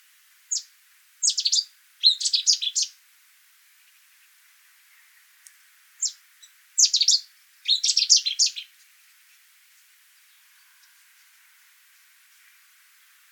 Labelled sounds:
Cetti's Warbler (Cettia cetti)
- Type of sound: song
- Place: Etang du Bagnes, Languedoc-Rousillon, France
- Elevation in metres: 0
- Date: 2021-10-05 09:00